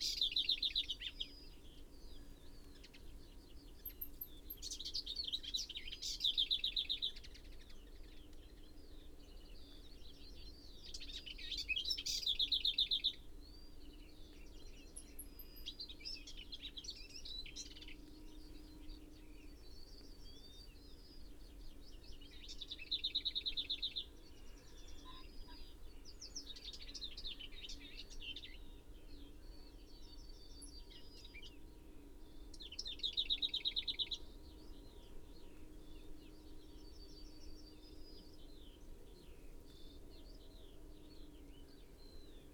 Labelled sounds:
Lesser Whitethroat (Curruca curruca)
- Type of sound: song